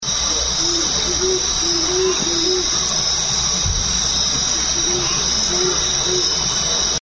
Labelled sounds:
Great Horned Owl (Bubo virginianus)
- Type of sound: song
- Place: Copan, Honduras
- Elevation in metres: 750
- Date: 2014-10-15 18:00
- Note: Un par de individuos. Sonido amplificado